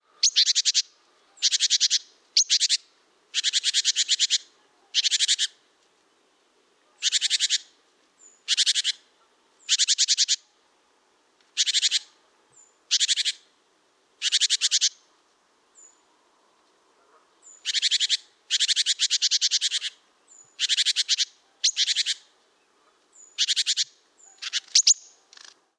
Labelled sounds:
Great Tit (Parus major)
- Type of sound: alarm call, alarm churring, call
- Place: Norra Långsbo, Delsbo, Hälsingland, Sweden
- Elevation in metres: 50
- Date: 2020-10-24 17:51
- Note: Mixed forest close to a clearing in a farmland sorrounding Bird calling from the top of a birch tree, seems upset. Recorded: • alarm call/alarm churring, pit chich-ich-ich-ich, at 0:00.2 , 0:02.3 and 0:21.6 • alarm call/alarm churring, chich-ich-ich-ich, e.g. at 0:01.4 and 0:07.0 • alarm call, pit pit, at 0:24.7 BWP: chich-ich-ich-ich, CBG: che-che-che-che-..., FG: schä-schä-schä-schä... Other distinguishable species: • Canada Goose, Branta canadensis, call, awr-lüt, at 0:04.6 (vaguely) • Common Blackbird, Turdus merula, alarm-call, tsiih, at 0:08.1 (vaguely) • Willow Tit, Poecile montanus, call, (zi zi ) taah taah, at e.g. 0:22.6 (very vaguely) Recording equipment: • Dodotronic Hi-sound Stereo AOL Parabolic Microphone • Olympus LS-P4 recorder